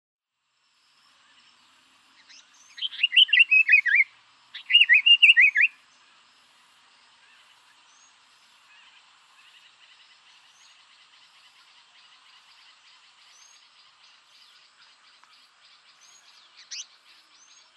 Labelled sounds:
African Paradise Flycatcher (Terpsiphone viridis)
- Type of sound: song
- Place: Punda Maria area, Kruger National Park, Limpopo, South Africa
- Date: 2013-02-07 08:00